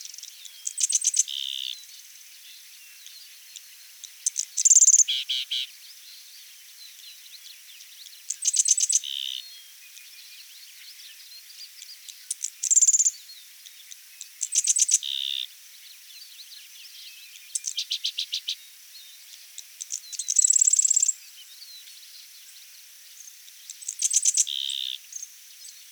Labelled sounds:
Grass Wren (Cistothorus platensis)
- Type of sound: song